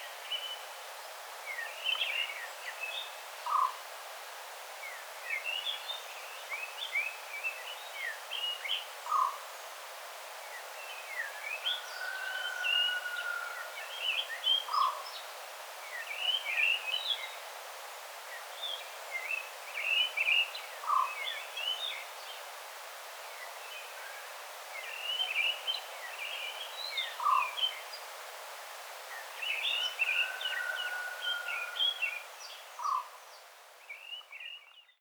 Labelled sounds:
African Scops Owl (Otus senegalensis)
- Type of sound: call